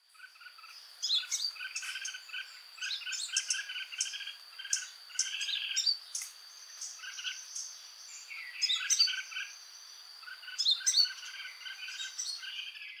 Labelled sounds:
Brown-throated Sunbird (Anthreptes malacensis)
- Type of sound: call
- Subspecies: malacensis
- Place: Ban Vatnak, Vientiane Prefecture, Laos
- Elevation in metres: 180
- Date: 2021-05-14 07:00